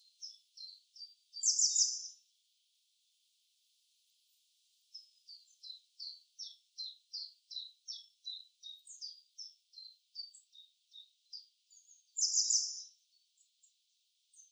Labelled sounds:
Grey Wagtail (Motacilla cinerea)
- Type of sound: call
- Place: Landkreis Dahme-Spreewald (near Heidesee), Brandenburg, Germany
- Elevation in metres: 30
- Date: 2023-07-12 09:44